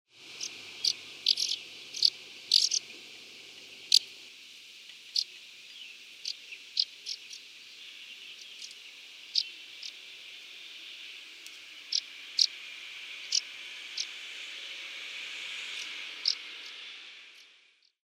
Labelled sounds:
Dusky Crag Martin (Ptyonoprogne concolor)
- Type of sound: call
- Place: Idukki--Munnar--Lockhart Gap Devikulam, Idukki County, Kerala, India
- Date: 2017-04-14 11:15